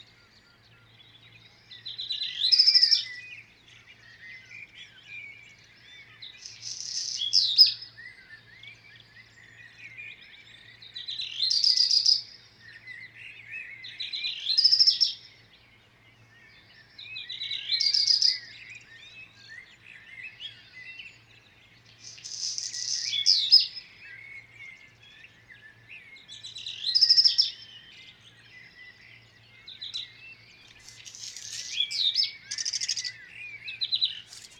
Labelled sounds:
Black Redstart (Phoenicurus ochruros)
- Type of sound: song